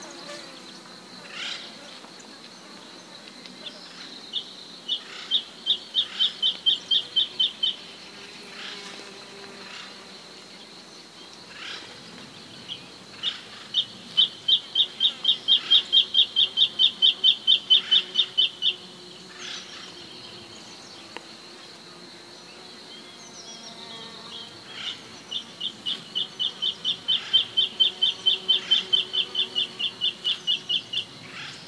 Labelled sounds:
Wrentit (Chamaea fasciata)
- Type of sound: song
- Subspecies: henshawi
- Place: Los Padres National Forest, Santa Barbara, California, United States
- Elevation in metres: 1700
- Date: 2017-09-11 09:30